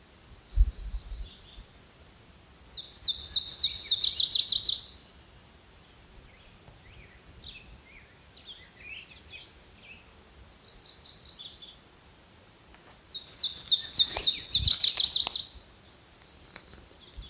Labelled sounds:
Nashville Warbler (Leiothlypis ruficapilla)
- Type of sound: song
- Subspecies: ridgwayi
- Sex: male
- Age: adult
- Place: Eden Valley Road below Mt. Bolivar, Coos County, Oregon, United States
- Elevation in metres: 850
- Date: 2021-06-25 07:24